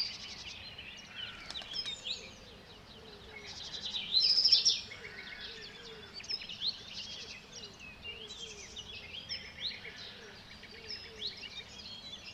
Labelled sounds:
Black Redstart (Phoenicurus ochruros)
- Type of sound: song